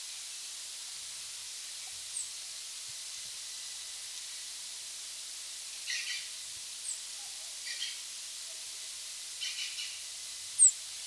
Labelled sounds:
Rock Bunting (Emberiza cia)
- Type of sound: alarm call